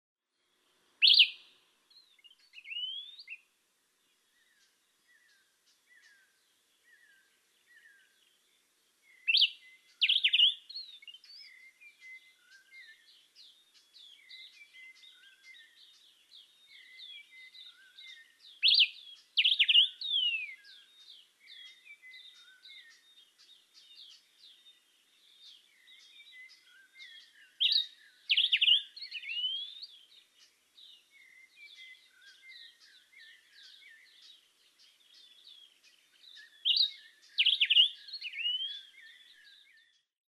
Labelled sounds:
Sombre Greenbul (Andropadus importunus)
- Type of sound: song
- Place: Oribi gorge, Kwazulu-Natal, South Africa
- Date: 2014-10-30 16:00